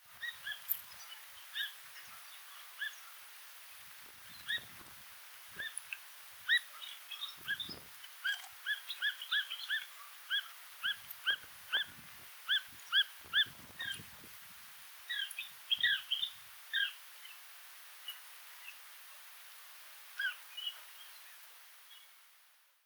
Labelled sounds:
Red-throated Bee-eater (Merops bulocki)
- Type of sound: call
- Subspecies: bulocki
- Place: Badala (fleuve Gambie), Kédougou, Senegal
- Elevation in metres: 120
- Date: 2018-02-28 11:00